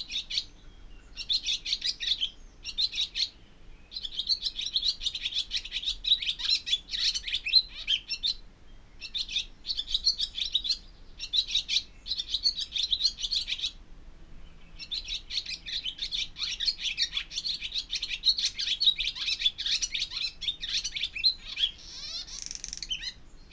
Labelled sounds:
Barn Swallow (Hirundo rustica)
- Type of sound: song